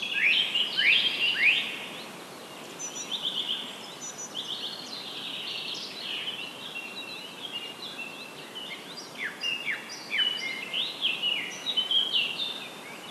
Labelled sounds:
Song Thrush (Turdus philomelos)
- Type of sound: song